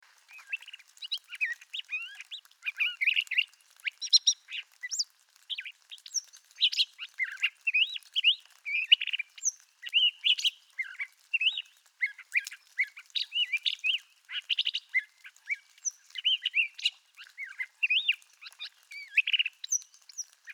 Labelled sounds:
Curve-billed Thrasher (Toxostoma curvirostre)
- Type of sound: song
- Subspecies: celsum
- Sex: male
- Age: adult
- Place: Portal, Arizona, United States
- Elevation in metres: 1400
- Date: 2022-12-13 10:14
- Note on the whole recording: singing from an exposed perch on top of a 4 m mesquite, the tallest one in the clump, taking off at the end; of this, much dripping from recent rain and 2" of snow overnight (the thrasher song quite good, but the dripping a quality problem, so a C for that reason); now sunny, as it is singing; singing intermittently; a high seep like at 5:34 possibly an imitation of Lampornis clemenciae, which was otherwise calling in the background??, also at 6:32; interval shortened at 7:53, presumably the same bird on top of a 3 m mesquite about 20 m from the original location; now at 11:12 hours